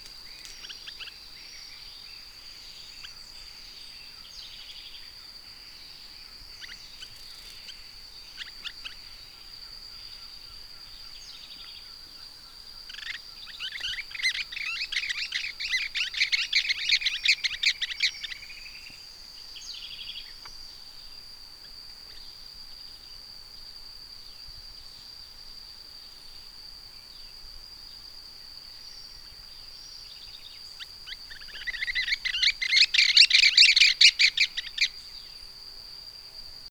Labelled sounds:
Yellow Tyrannulet (Capsiempis flaveola)